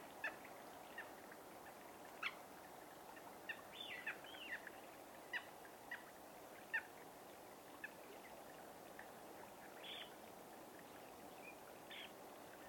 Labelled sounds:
Black-tailed Godwit (Limosa limosa)
- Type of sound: call